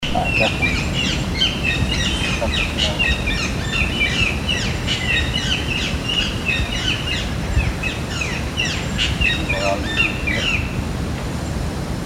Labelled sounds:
Song Parrot (Geoffroyus heteroclitus)
- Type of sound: call
- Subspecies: heteroclitus
- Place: 2 km N Gizo, Ghizo, Western Province, Solomon Islands
- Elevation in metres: 43
- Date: 2006-12-18 14:45
- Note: Tape ref. A 345-348